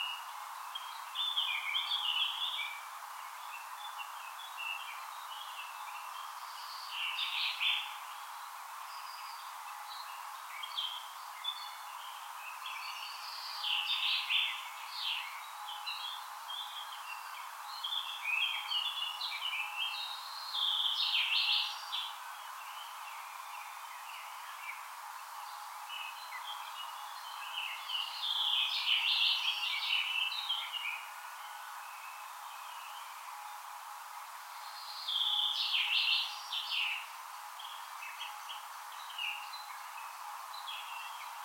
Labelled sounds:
Eurasian Blackcap (Sylvia atricapilla)
- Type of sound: song